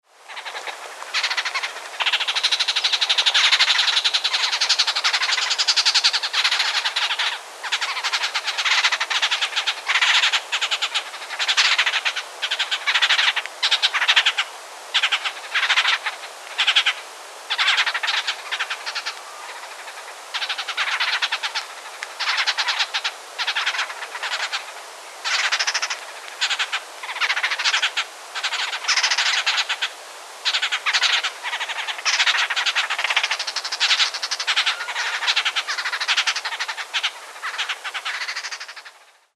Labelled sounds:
Austral Blackbird (Curaeus curaeus)
- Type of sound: song
- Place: PN Lanin-Termas de Epulafquen, Neuquen, Argentina
- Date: 2002-01-24